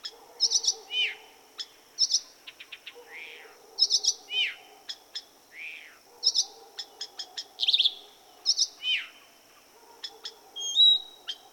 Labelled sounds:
Blyth's Reed Warbler (Acrocephalus dumetorum)